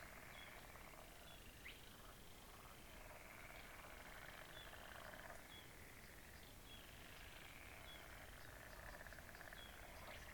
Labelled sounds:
Baillon's Crake (Zapornia pusilla)
- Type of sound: song